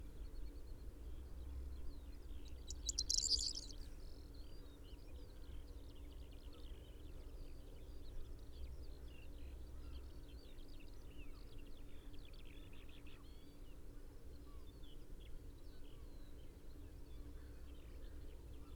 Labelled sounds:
Corn Bunting (Emberiza calandra)
- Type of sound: song
- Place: Ryedale District, (near West Lutton), North Yorkshire, England, United Kingdom
- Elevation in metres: 90
- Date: 2020-03-20 06:27